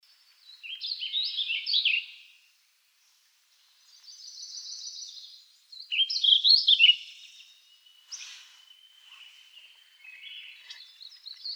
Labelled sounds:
Warbling Vireo (Vireo gilvus)
- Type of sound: song
- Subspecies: swainsoni
- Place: Heather-Dina Provincial Park, near Mackenzie, British Columbia, Canada
- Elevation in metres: 700
- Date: 2014-06-21 05:24